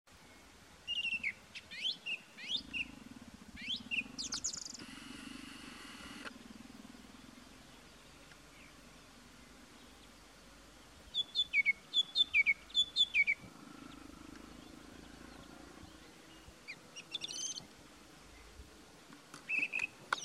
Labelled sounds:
Song Thrush (Turdus philomelos)
- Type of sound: song
- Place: Gmina Sicienko, bydgoski, kujawsko-pomorskie, Poland
- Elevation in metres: 60
- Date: 2018-05-19 19:30
- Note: Request for help